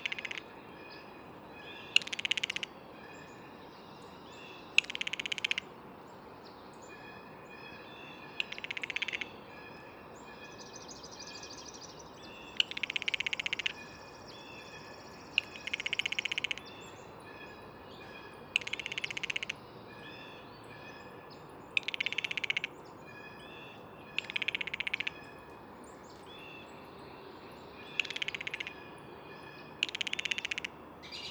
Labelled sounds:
Blue Jay (Cyanocitta cristata)
- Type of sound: call